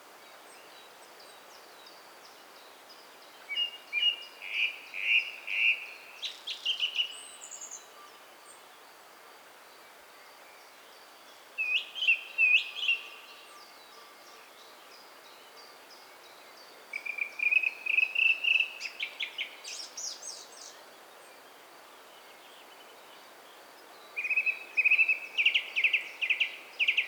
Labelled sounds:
Song Thrush (Turdus philomelos)
- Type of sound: song